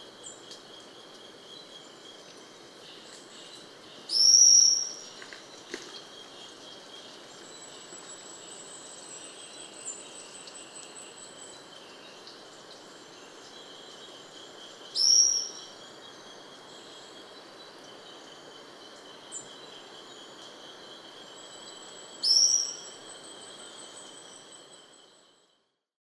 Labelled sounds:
Bornean Whistling Thrush (Myophonus borneensis)
- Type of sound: song